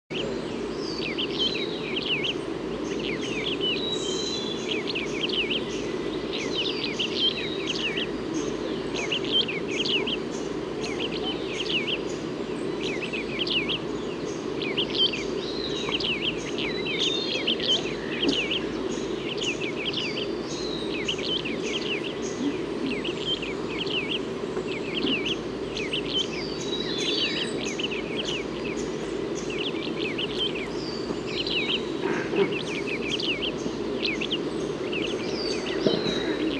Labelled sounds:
Brown Bullfinch (Pyrrhula nipalensis)
- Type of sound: song
- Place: Xitou Education Area, Lugu Township, Nantou County, Taiwan Province, Taiwan
- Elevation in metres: 1100
- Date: 2018-05-03 06:49
- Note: Tascam DR100 MKIII + Telinga Stereo PRO MK2 + 22" Paralobe. About 40m away